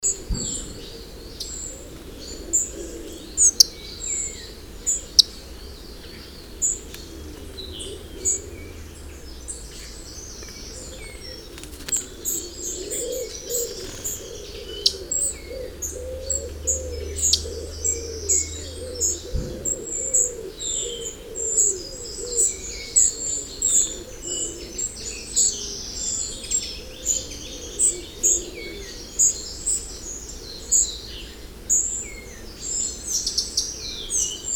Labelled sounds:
Spotted Flycatcher (Muscicapa striata)
- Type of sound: begging call, call
- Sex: male
- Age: juvenile
- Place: Ryedale District (near West Lutton), North Yorkshire, England, United Kingdom
- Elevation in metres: 110
- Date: 2011-08-04 15:15
- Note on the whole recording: Spotted flycatcher nest soundscape ... parabolic